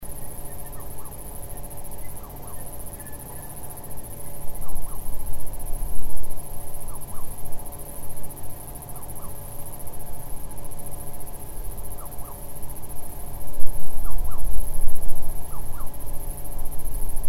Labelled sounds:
Freckled Nightjar (Caprimulgus tristigma)
- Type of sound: call
- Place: Gagarus, Kunene Region, Namibia
- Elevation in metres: 1300
- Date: 2019-11-03 23:30